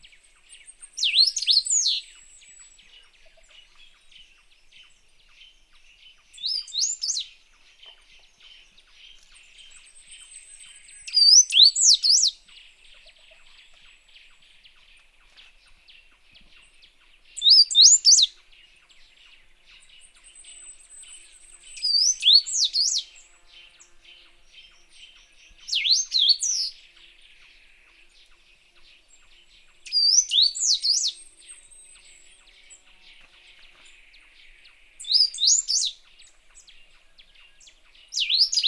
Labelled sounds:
Tricolored Brushfinch (Atlapetes tricolor)
- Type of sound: song